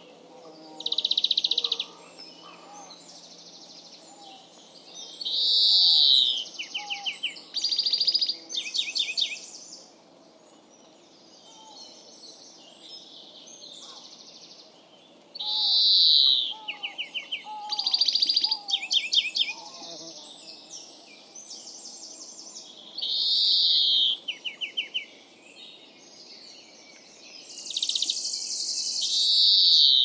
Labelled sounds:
European Greenfinch (Chloris chloris)
- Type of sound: song